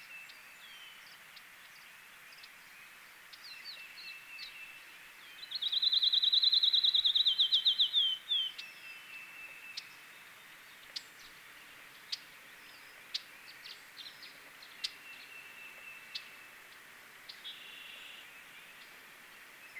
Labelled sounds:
Field Sparrow (Spizella pusilla)
- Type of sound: song